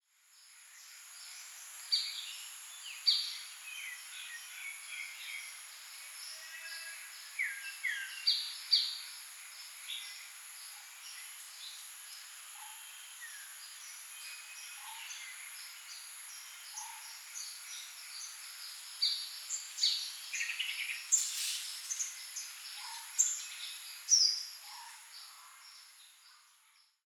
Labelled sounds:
Grey-rumped Treeswift (Hemiprocne longipennis)
- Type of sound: flight call
- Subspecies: harterti
- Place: BirdLife International (Asia) Office, Singapore
- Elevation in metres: 10
- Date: 2022-05-20 16:00